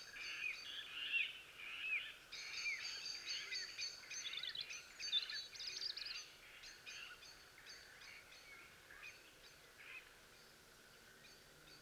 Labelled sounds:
Water Rail (Rallus aquaticus)
- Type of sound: call